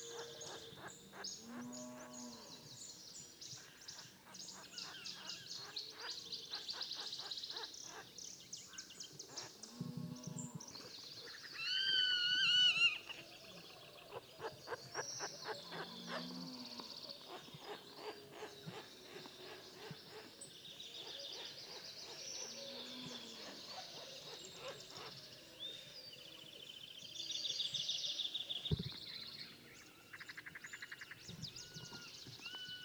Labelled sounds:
Zone-tailed Hawk (Buteo albonotatus)
- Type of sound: call
- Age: adult
- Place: Las Cienegas National Conservation Area (Empire Gulch), Pima County, Arizona, United States
- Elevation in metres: 1400
- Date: 2020-05-14 05:50
- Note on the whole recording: adult chuffing calls and one scream as it landed in a cottonwood; apparently has a nest; interval shortened at 0:28, adult in flight with one scream and more chuffing; the bird is probably nesting in a cottonwood over an interpretive trail!; interval shortened at 0:48 for distant series of three calls; interval shortened at 0:53, chuffing in flight, two screams on landing 20 m up in a cottonwood, probably agitated at my presence